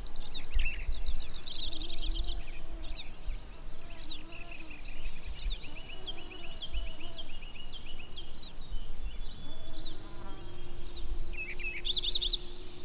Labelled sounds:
Lincoln's Sparrow (Melospiza lincolnii)
- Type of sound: song